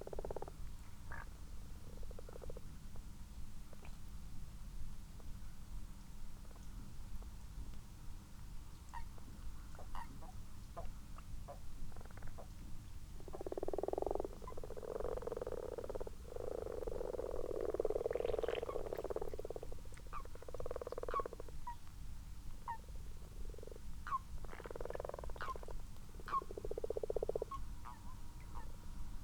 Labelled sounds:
Common Frog (Rana temporaria)
- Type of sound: advertisement call